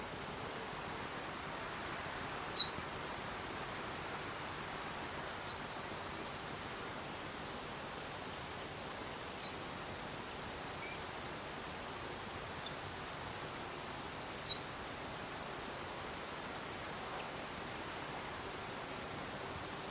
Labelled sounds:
Yellowhammer (Emberiza citrinella)
- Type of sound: call
- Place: Vellinge Municipality, Skåne län, Sweden
- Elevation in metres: 0
- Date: 1992-10-08 10:00